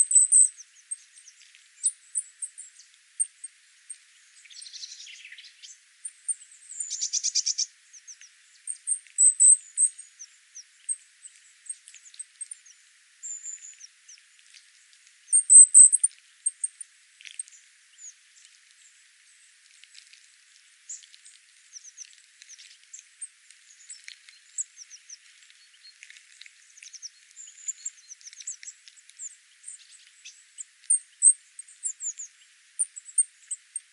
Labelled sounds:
Goldcrest (Regulus regulus)
- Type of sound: call